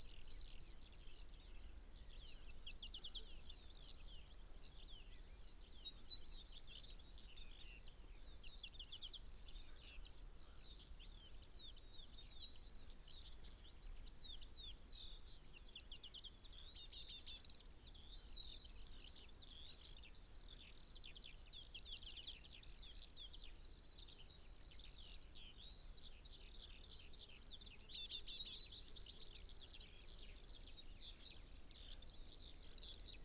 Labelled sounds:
Corn Bunting (Emberiza calandra)
- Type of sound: song
- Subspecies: calandra
- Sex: male
- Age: adult
- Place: Ryedale District (near West Lutton), North Yorkshire, England, United Kingdom
- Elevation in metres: 100
- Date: 2022-06-01 07:56